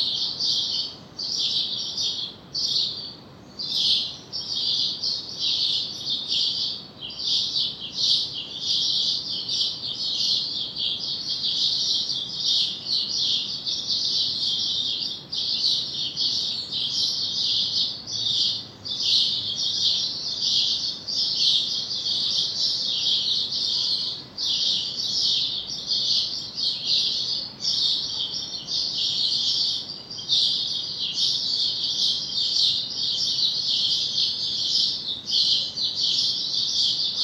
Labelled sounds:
House Sparrow (Passer domesticus)
- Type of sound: dawn song